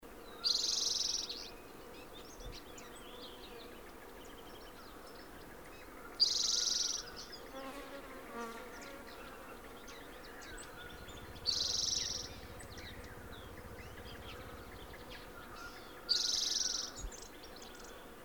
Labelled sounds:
Spotted Towhee (Pipilo maculatus)
- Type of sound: song
- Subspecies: umbraticola
- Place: La Corona Abajo, Sierra San Pedro Martir, Baja California, Mexico
- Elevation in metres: 2000
- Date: 2006-05-11